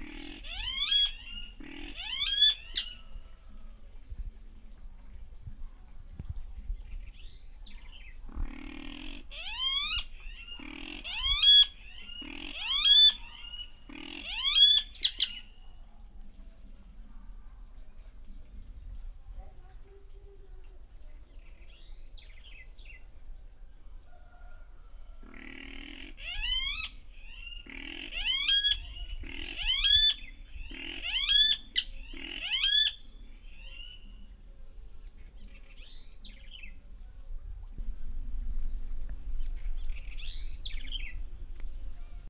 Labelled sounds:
Blackish Rail (Pardirallus nigricans)